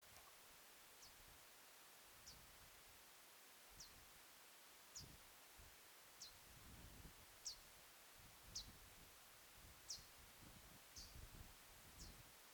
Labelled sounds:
Sinai Rosefinch (Carpodacus synoicus)
- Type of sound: call, flight call
- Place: AlMu'tadil, AlUla, Al Madinah Province, Saudi Arabia
- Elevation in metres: 850
- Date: 2020-12-30 08:00
- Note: A single bird flying overhead; used high-pass filter in Audacity to improve the recording